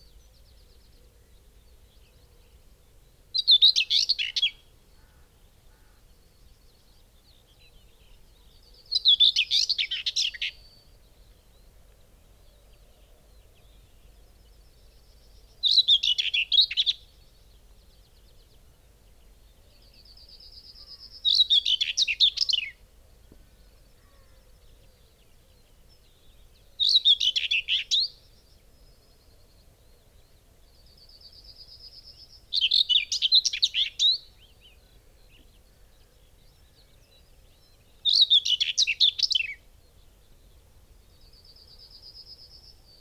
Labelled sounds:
Common Whitethroat (Curruca communis)